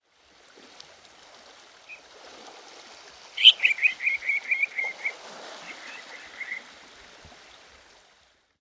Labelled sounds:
Rock Sandpiper (Calidris ptilocnemis)
- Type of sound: call
- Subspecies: ptilocnemis
- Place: St. Paul Island, Alaska, United States
- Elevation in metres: 0
- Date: 2012-07-07 19:18